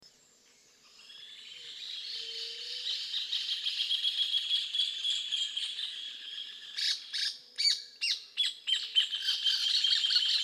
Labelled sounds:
Rufous Hornero (Furnarius rufus)
- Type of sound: call, duet, song
- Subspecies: commersoni
- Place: Barba Azul Nature Reserve, Beni, Bolivia
- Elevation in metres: 150
- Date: 2021-11-16 16:11